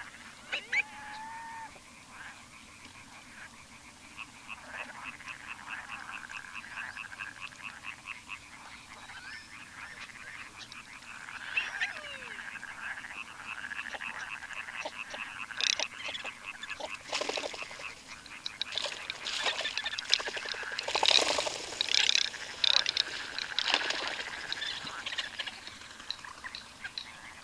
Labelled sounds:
Garganey (Spatula querquedula)
- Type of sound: song